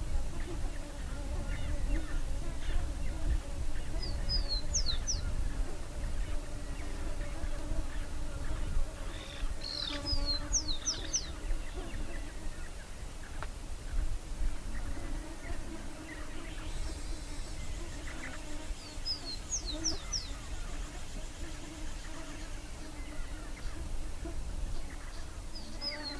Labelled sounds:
Rufous-collared Sparrow (Zonotrichia capensis)